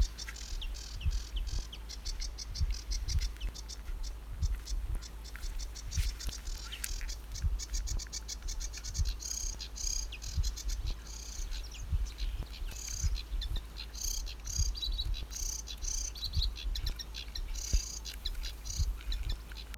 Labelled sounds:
Sedge Warbler (Acrocephalus schoenobaenus)
- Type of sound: song
- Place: Trevaylor Caravan Park (near Saint Just), Cornwall, England, United Kingdom
- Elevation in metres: 110
- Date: 2023-07-10 09:00